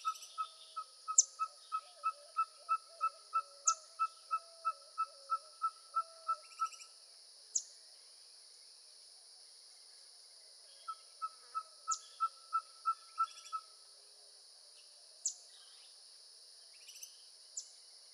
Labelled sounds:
Ferruginous Pygmy Owl (Glaucidium brasilianum)